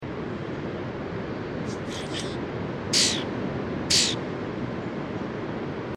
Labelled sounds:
Common Grackle (Quiscalus quiscula)
- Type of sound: call
- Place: Pelee (near Leamington), Essex County, Ontario, Canada
- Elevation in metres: 180
- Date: 2019-05-12 12:00